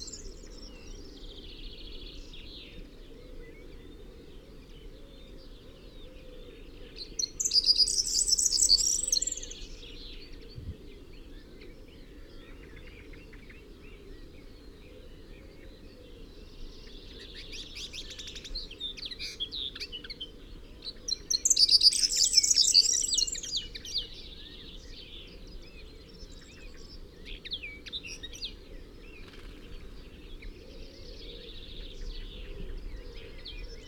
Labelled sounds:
Corn Bunting (Emberiza calandra)
- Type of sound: song